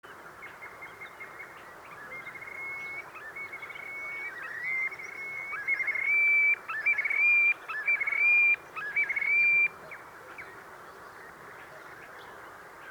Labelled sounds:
Terek Sandpiper (Xenus cinereus)
- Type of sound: song
- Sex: male
- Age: adult
- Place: Mariinsko-Posadskiy rayon, Chuvashia, Russian Federation
- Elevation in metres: 50
- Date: 2023-05-16 23:00